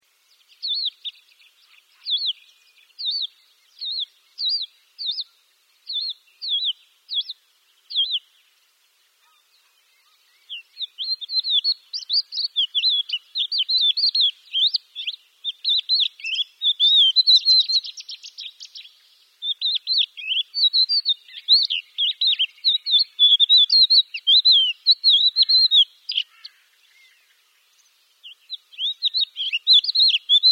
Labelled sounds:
Crested Lark (Galerida cristata)
- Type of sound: song
- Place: Embassament d'Utxesa-Secà, Segrià, Catalunya, Spain
- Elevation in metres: 150
- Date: 2013-03-29 09:12